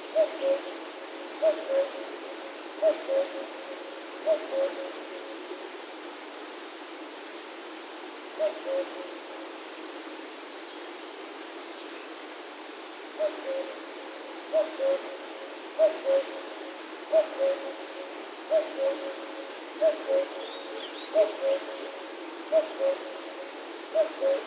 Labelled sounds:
Common Cuckoo (Cuculus canorus)
- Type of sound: song